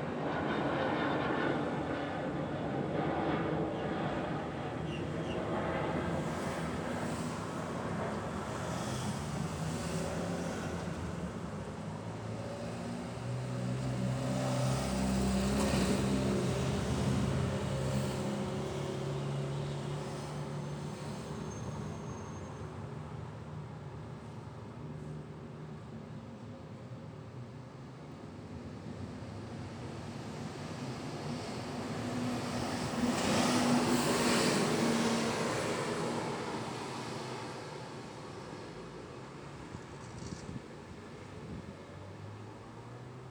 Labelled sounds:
Common Myna (Acridotheres tristis)
- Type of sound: song